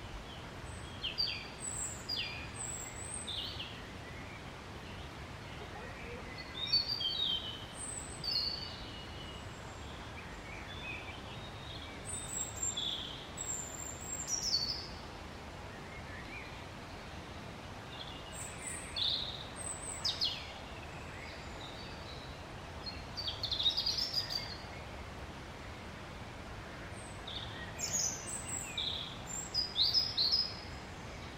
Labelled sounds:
European Robin (Erithacus rubecula)
- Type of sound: song